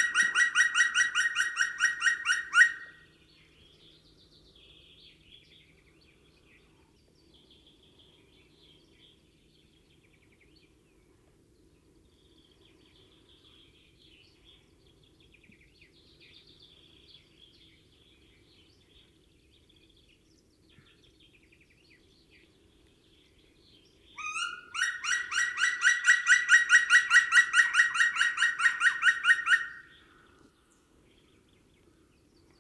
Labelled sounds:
Black Woodpecker (Dryocopus martius)